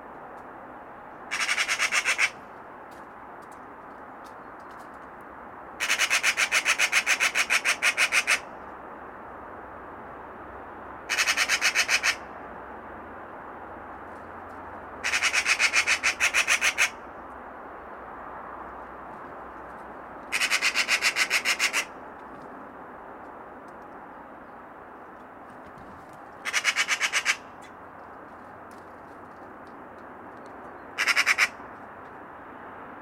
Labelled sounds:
Eurasian Magpie (Pica pica)
- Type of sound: alarm call